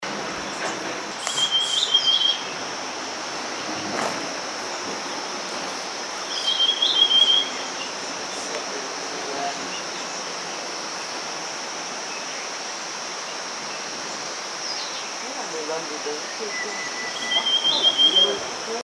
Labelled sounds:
Rufous Sibia (Heterophasia capistrata)
- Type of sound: song
- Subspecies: bayleyi
- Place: Wangdue Valley, Bhutan
- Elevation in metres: 1800
- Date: 2012-11-08 10:00